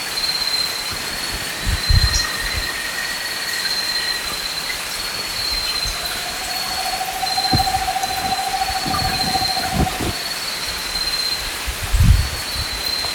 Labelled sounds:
Middle American Screech Owl (Megascops guatemalae)
- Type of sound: song